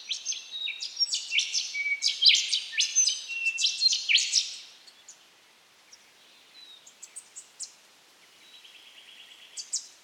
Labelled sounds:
Rufous Songlark (Cincloramphus mathewsi)
- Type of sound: song